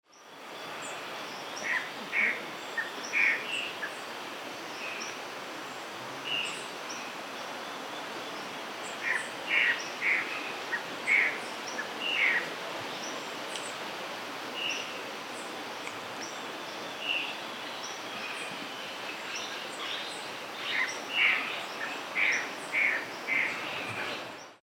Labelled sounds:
Grey Antbird (Cercomacra cinerascens)
- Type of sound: song
- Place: Pantiacolla Lodge, Madre de Dios, Peru
- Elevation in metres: 420
- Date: 2019-09-27 06:05